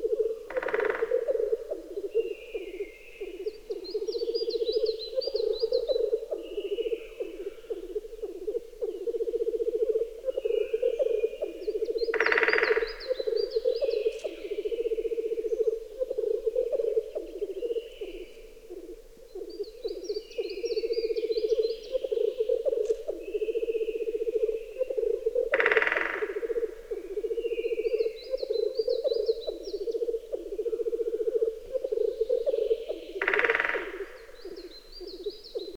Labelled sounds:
Black Grouse (Lyrurus tetrix)
- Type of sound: advertising call